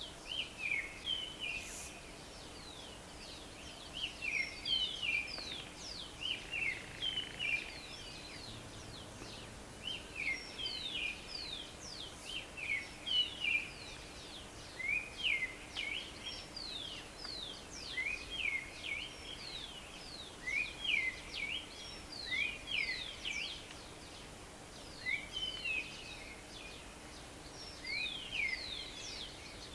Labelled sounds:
Great Thrush (Turdus fuscater)